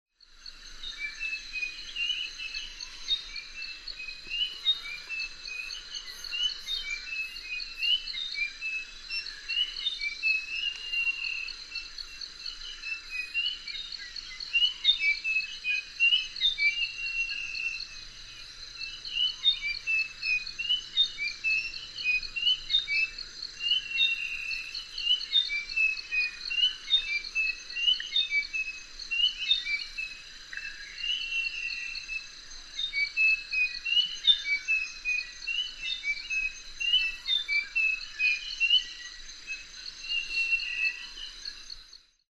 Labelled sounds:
Grey-throated Tit-Flycatcher (Myioparus griseigularis)